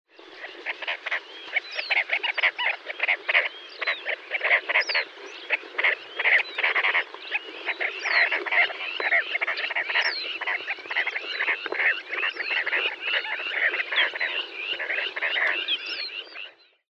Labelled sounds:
Chestnut-bellied Sandgrouse (Pterocles exustus)
- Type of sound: call
- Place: Engikaret Lark plains, Arusha, Tanzania
- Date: 2019-10-30 08:30